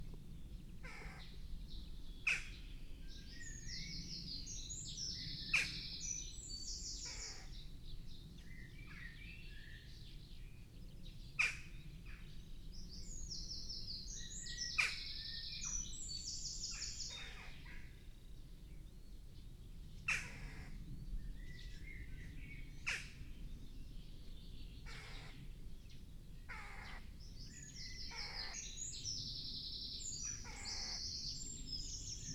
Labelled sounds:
Western Jackdaw (Coloeus monedula)
- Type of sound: call
- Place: Ryedale District (near West Heslerton), North Yorkshire, England, United Kingdom
- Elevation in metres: 160
- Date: 2015-06-10 07:02
- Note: Jackdaw calls ... not filtered ... parabolic ... background noise